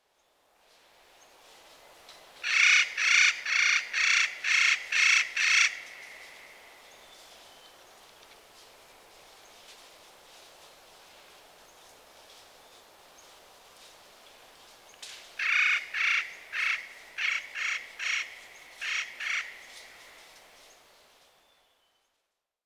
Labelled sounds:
Spotted Nutcracker (Nucifraga caryocatactes)
- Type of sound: call
- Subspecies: macella
- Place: Sindhupalchok (near Helambu), Bagmati, Central Region, Nepal
- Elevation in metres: 3500
- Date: 2013-03-26 16:00